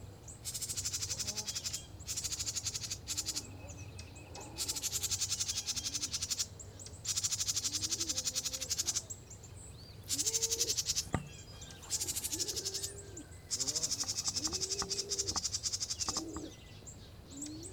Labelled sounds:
House Wren (Troglodytes aedon)
- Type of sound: call
- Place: 4 (near Mansfield), Red River Parish, Louisiana, United States
- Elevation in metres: 40
- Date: 2014-10-26 08:24